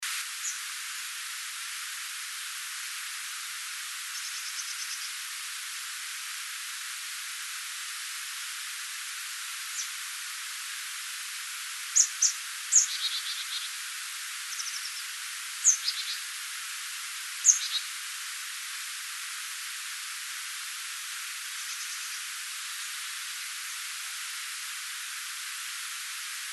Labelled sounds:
Eurasian Blue Tit (Cyanistes caeruleus)
- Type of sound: alarm call
- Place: Augsburg, Siebentischwald, (Maglaue), Germany
- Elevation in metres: 500
- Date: 2015-10-24 07:30
- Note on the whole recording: - in mixed forest -- sound was trapped